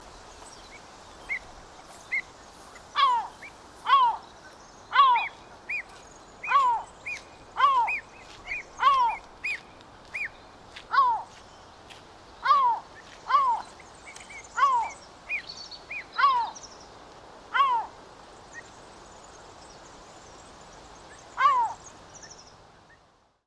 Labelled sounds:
Lesser Black-backed Gull (Larus fuscus)
- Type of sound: call
- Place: La Faute-sur-Mer, Vendée, Pays de la Loire, France
- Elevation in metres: 0
- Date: 2019-06-09 16:30
- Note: Single bird laid on the ground